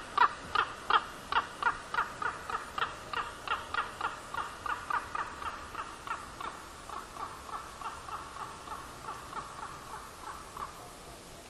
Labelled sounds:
Northern Raven (Corvus corax)
- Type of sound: flight call